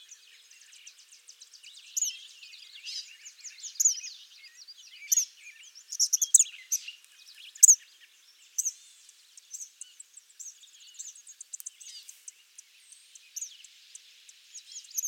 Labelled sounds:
Eastern Kingbird (Tyrannus tyrannus)